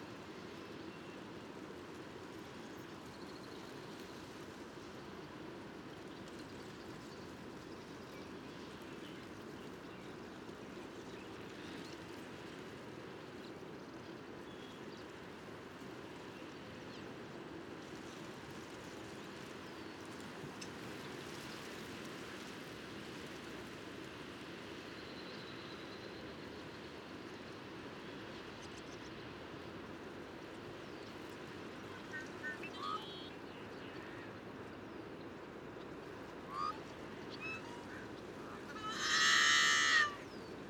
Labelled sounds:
Yellow-headed Blackbird (Xanthocephalus xanthocephalus)